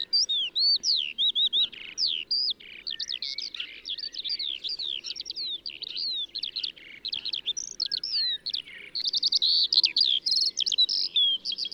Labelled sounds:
Eurasian Skylark (Alauda arvensis)
- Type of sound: song